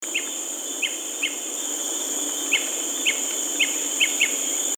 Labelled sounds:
Blue-throated Bee-eater (Merops viridis)
- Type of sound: call
- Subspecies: viridis
- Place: Johor, Panti Forest Reserve, Bunker Trail, c.1km, Malaysia
- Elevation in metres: 30
- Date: 2012-12-03 10:20